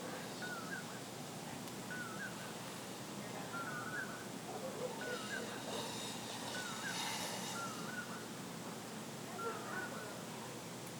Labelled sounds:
Common Poorwill (Phalaenoptilus nuttallii)
- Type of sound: call
- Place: Tucson, Pima, Arizona, United States
- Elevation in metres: 650
- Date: 2014-02-19 19:00
- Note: Recorded with iPhone 5s; recording amplified. Unseasonably warm recently. Two birds calling